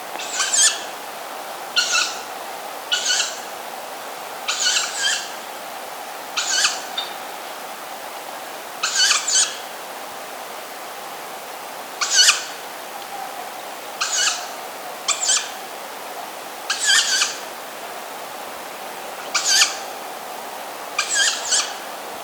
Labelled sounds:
Tawny Owl (Strix aluco)
- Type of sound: begging call
- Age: juvenile
- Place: Tsvety Microrayon (near Nizhnij Novgorod), Nizhny Novgorod Urban Okrug, Nizhegorodskaya oblast', Russian Federation
- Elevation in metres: 180
- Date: 2020-04-07 20:30